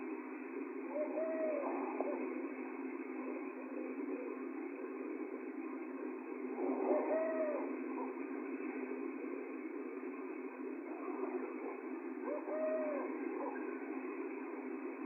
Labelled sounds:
Eurasian Collared Dove (Streptopelia decaocto)